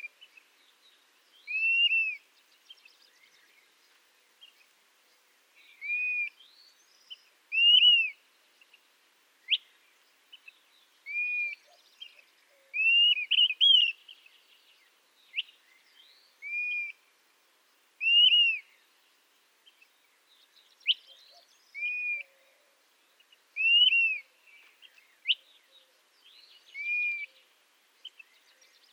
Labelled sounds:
Dusky-capped Flycatcher (Myiarchus tuberculifer)
- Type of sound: dawn song